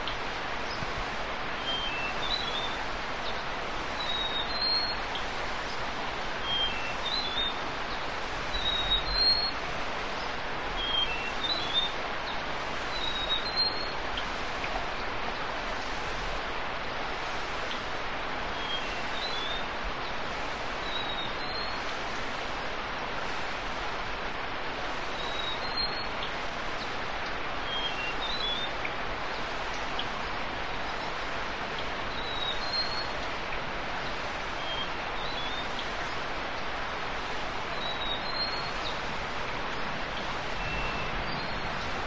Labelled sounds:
Slaty-backed Nightingale-Thrush (Catharus fuscater)
- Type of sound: song